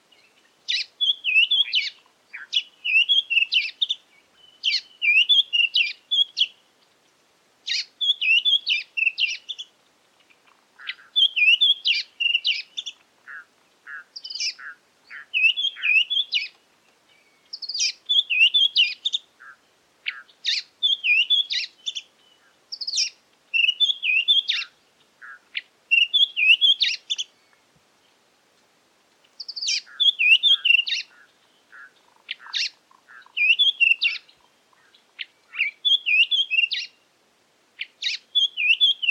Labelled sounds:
White-browed Scrub Robin (Cercotrichas leucophrys)
- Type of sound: song